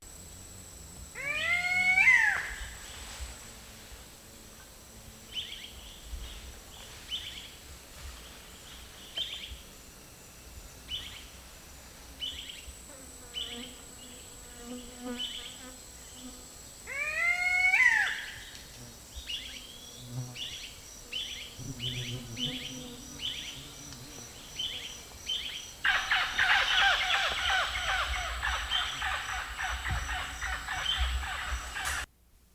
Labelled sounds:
Grey-headed Kite (Leptodon cayanensis)
- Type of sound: song
- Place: PNN Chiribiquete, Solano, Caquetá, Colombia
- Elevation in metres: 350
- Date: 2001-02-01